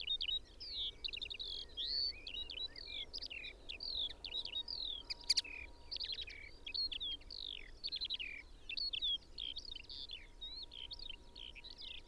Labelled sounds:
Eurasian Skylark (Alauda arvensis)
- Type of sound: song